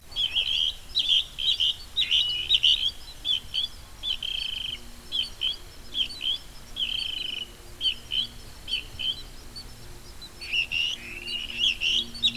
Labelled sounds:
Plumbeous Rail (Pardirallus sanguinolentus)
- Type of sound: song
- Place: Aparados da Serra, Rio Grande do Sul, Brazil
- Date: 2005-08-04 17:00
- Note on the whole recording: ID certainty 100%. (Archiv. tape 380 side A track 27 seq. A)